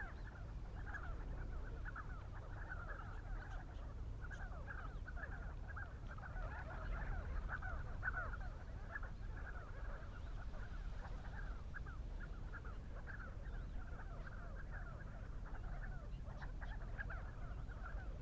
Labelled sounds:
Spotted Sandgrouse (Pterocles senegallus)
- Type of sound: call